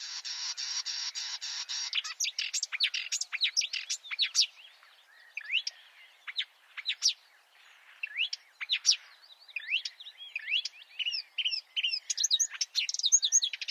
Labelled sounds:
Marsh Warbler (Acrocephalus palustris)
- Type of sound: song